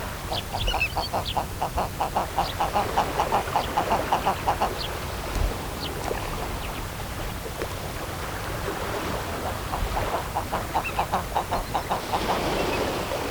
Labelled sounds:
Common Eider (Somateria mollissima)
- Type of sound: call
- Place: Gedser Odde, Gedser Point, most southern point of Scandinavia, Denmark
- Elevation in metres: 0
- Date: 2014-09-29 12:36
- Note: Calls from a small flock resting at sea close to shore - however some wave sounds too. Non-breeding period